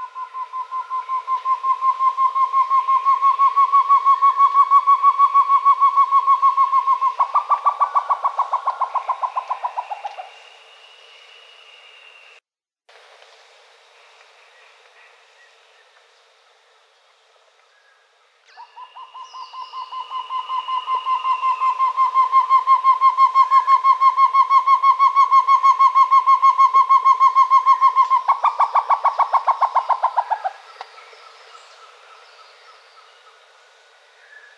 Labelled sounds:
Short-tailed Antthrush (Chamaeza campanisona)
- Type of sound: song